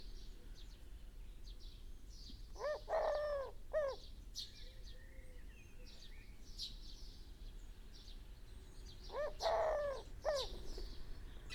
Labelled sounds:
Eurasian Collared Dove (Streptopelia decaocto)
- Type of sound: call
- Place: Ryedale District (near Helperthorpe), North Yorkshire, England, United Kingdom
- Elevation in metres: 80
- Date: 2015-06-12 05:46